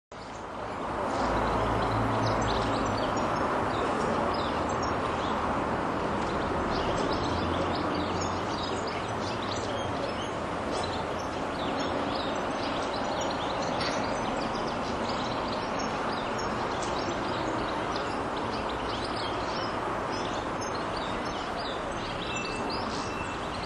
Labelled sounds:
European Goldfinch (Carduelis carduelis)
- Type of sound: song
- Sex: male
- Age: adult
- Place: T.Vladimirescu (near Cluj-Napoca), Municipiul Cluj - Napoca, Județul Cluj, Romania
- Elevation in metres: 360
- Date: 2020-03-18 12:30